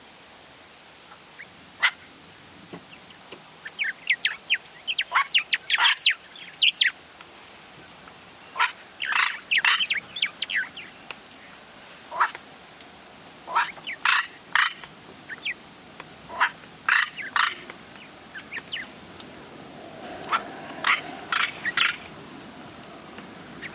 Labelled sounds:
Northern Black Korhaan (Afrotis afraoides)
- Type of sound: call
- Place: Cradock, Stormberg District, Eastern Cape, South Africa
- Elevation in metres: 1000
- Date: 2016-07-23 09:00
- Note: Bird seen calling from open Karoo plain in the early morning in winter